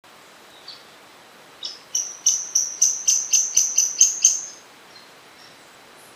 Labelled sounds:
Ochre-breasted Foliage-gleaner (Anabacerthia lichtensteini)
- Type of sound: song
- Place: Trilha dos Tucanos, Tapirai, São Paulo, Brazil
- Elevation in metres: 750
- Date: 2018-09-08 10:13